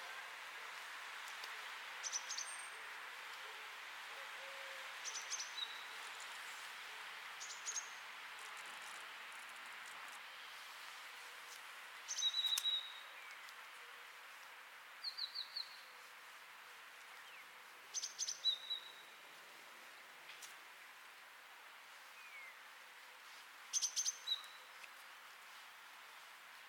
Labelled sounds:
Great Tit (Parus major)
- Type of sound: call